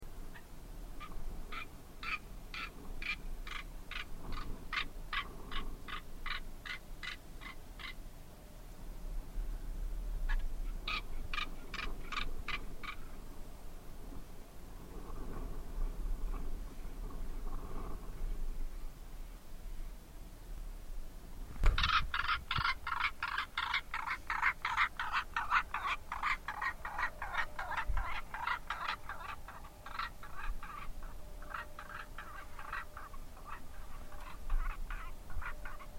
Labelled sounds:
Northern Black Korhaan (Afrotis afraoides)
- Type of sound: call
- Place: Cradock, Stormberg District, Eastern Cape, South Africa
- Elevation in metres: 1000
- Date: 2016-04-06 17:30